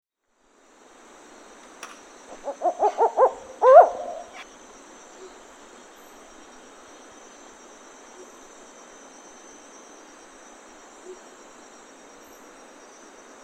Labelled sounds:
Black-and-white Owl (Strix nigrolineata)
- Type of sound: song
- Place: RNA El Paujil, Santander, Colombia
- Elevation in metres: 310
- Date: 2011-02-02 05:00